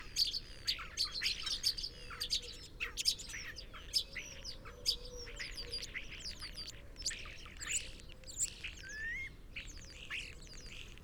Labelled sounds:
Common Starling (Sturnus vulgaris)
- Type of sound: call, mimicry/imitation, song
- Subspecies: vulgaris
- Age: adult
- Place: Ryedale District (near Helperthorpe), North Yorkshire, England, United Kingdom
- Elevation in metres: 80
- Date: 2021-01-02 09:32